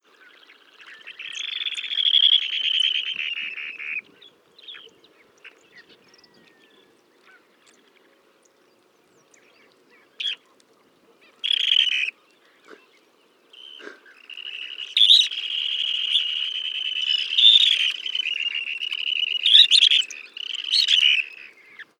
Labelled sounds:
Dunlin (Calidris alpina)
- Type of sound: call, song
- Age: adult
- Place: Churchill River Road (near Churchill), Manitoba, Canada
- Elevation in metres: 10
- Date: 2010-06-07 21:42
- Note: Vocalizations from at least two adults on breeding grounds